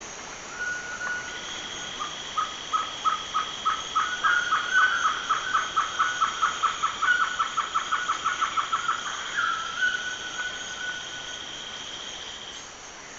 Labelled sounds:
Great Antshrike (Taraba major)
- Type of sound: song
- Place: Puerto Ajacucho, Venezuela
- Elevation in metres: 160
- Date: 2011-03-24 07:30